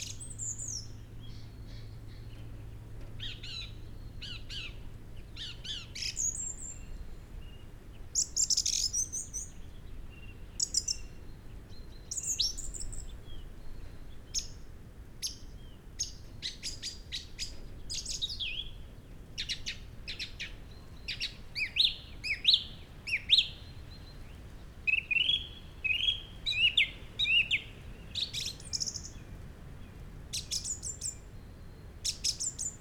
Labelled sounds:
Song Thrush (Turdus philomelos)
- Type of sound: song